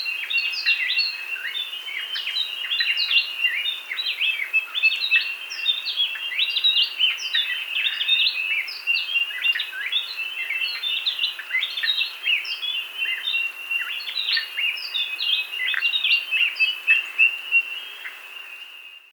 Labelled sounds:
Hermit Wood Wren (Henicorhina anachoreta)
- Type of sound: song